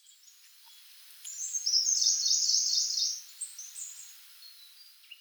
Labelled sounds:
Claudia's Leaf Warbler (Phylloscopus claudiae)
- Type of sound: song
- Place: Luang Namtha (Ban Pha Poua), Luang Namtha, Laos
- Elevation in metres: 550
- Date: 2022-03-18 07:45
- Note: In teak plantation; seen poorly, not 100% certain of ID; same as XC710988